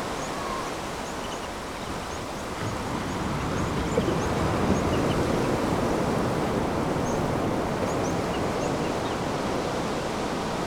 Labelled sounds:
Ruddy Turnstone (Arenaria interpres)
- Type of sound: call